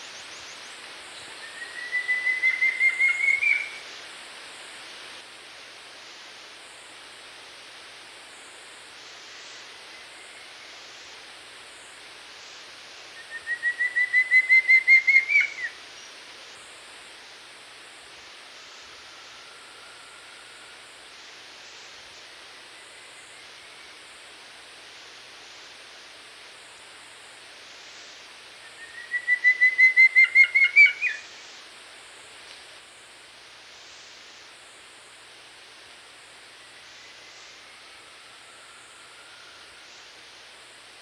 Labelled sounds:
Speckle-breasted Antpitta (Cryptopezus nattereri)
- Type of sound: song